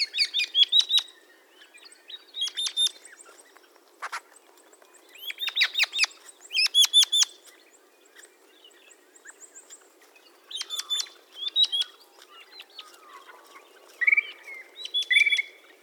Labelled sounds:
Chestnut-crowned Babbler (Pomatostomus ruficeps)
- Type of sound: call